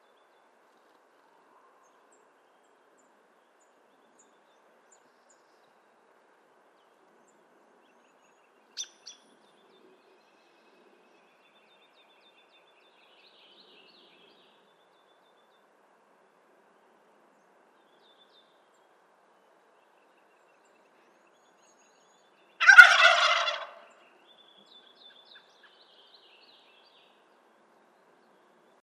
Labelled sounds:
Wild Turkey (Meleagris gallopavo)
- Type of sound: call